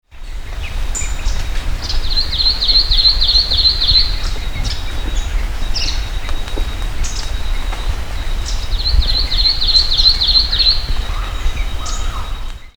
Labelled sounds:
Rufous-crowned Greenlet (Hylophilus poicilotis)
- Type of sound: song
- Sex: male
- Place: Serra do Mar State Park. Cunha, Brazil
- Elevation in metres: 1100
- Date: 2005-12-15 09:00